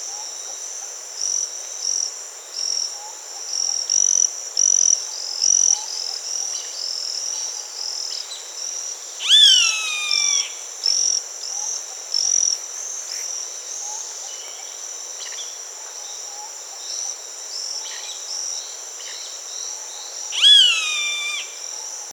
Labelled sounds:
Roadside Hawk (Rupornis magnirostris)
- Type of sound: call